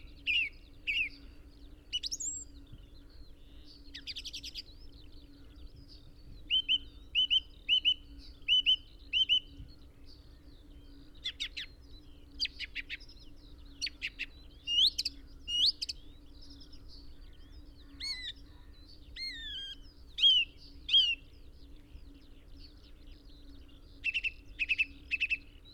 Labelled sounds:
Song Thrush (Turdus philomelos)
- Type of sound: song